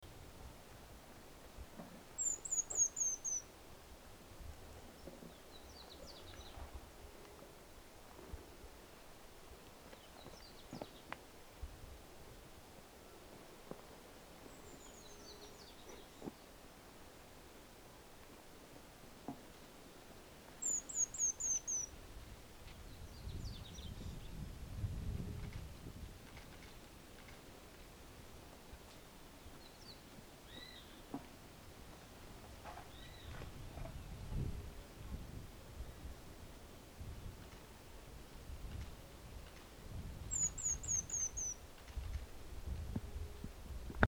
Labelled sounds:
Pin-tailed Manakin (Ilicura militaris)
- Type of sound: song
- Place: Campina do Bananal, Brazil
- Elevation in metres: 1200
- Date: 2022-02-28 07:30